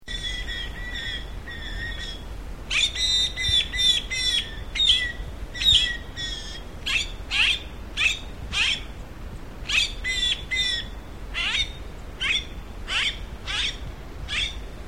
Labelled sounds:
Southern Mountain Cacique (Cacicus chrysonotus)
- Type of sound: call
- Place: Río Milluni low camp, near Titi Amaya; Inquisivi, La Paz, Bolivia
- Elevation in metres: 3100
- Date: 1993-11-21 5:50
- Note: At least three